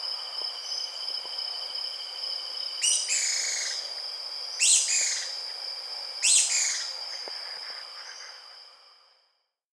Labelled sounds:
Slaty-capped Flycatcher (Leptopogon superciliaris)
- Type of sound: call
- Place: RNA Arrierito Anqioqueño, Anorí, Antioquia, Colombia
- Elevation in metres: 1600
- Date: 2020-03-09 09:00